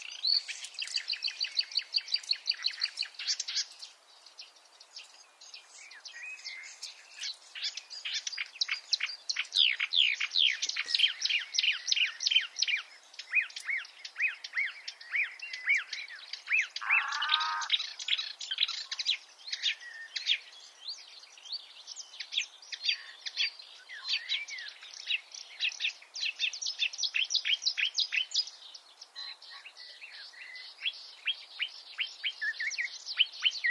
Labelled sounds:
Marsh Warbler (Acrocephalus palustris)
- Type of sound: song